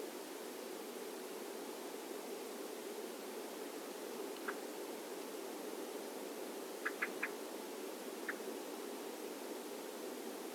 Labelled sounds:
Common Blackbird (Turdus merula)